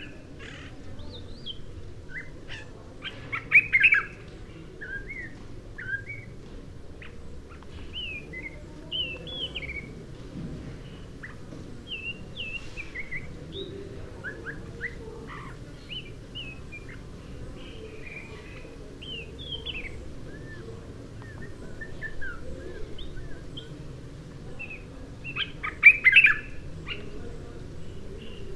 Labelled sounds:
Spotted Palm Thrush (Cichladusa guttata)